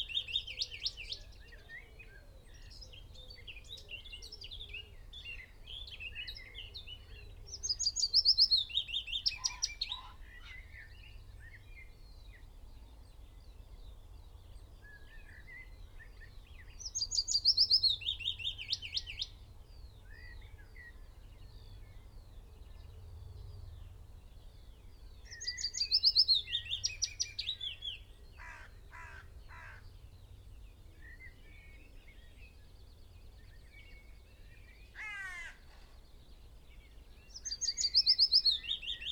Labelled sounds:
Willow Warbler (Phylloscopus trochilus)
- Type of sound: song